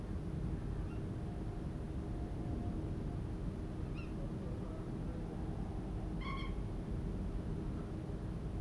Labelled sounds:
Common Moorhen (Gallinula chloropus)
- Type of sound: nocturnal flight call
- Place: Bodegraven, Bodegraven-Reeuwijk, Zuid-Holland, Netherlands
- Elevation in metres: 0
- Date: 2022-06-14 02:45